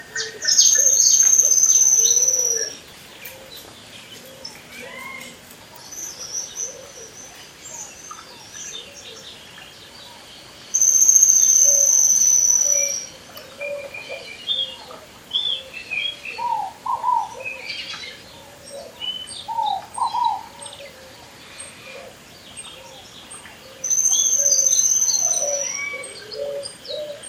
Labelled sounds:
White-wedged Piculet (Picumnus albosquamatus)
- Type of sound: song
- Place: Reserva do Setor Sítio de Recreio Caraíbas-Goiânia, Goiás, Brazil
- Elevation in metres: 750
- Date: 2022-04-13 8:37